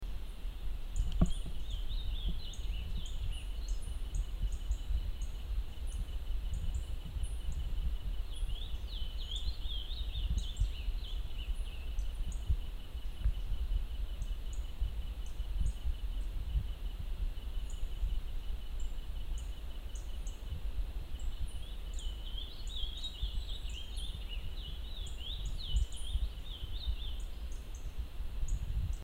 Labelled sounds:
Ultramarine Grosbeak (Cyanoloxia brissonii)
- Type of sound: song
- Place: Monte Alegre, Telêmaco Borba, Paraná, Brazil
- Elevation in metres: 850
- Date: 2011-07-24 07:00